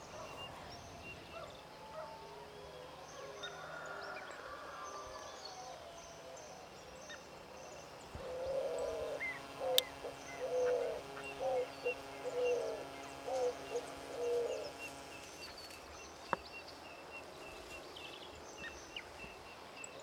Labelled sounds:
Spot-winged Pigeon (Patagioenas maculosa)
- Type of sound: song